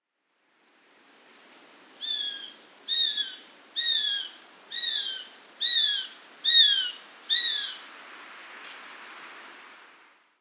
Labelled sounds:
Eurasian Sparrowhawk (Accipiter nisus)
- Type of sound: call
- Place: Serranía de Ronda (near Parauta), Málaga, Andalucía, Spain
- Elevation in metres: 1200
- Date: 2016-03-24 09:00